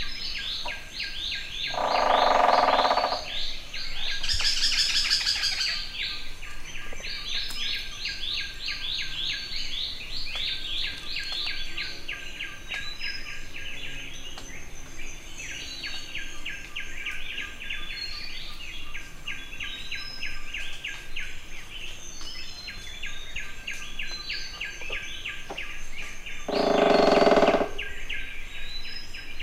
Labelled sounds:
Pale-headed Woodpecker (Gecinulus grantia)